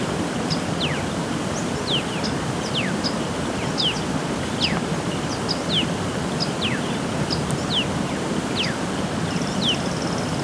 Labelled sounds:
Black-chested Mountain Tanager (Cnemathraupis eximia)
- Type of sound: dawn song